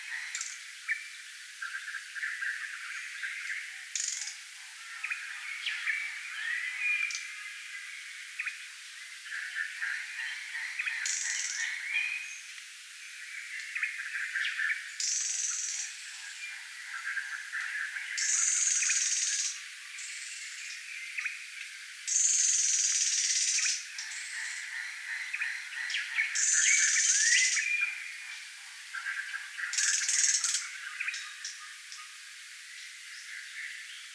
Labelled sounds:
Swynnerton's Robin (Swynnertonia swynnertoni)
- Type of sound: call
- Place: Suni camp, Chita Forest, southern Udzungwa Scarp, Tanzania
- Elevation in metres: 1502
- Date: 2019-07-14 06:48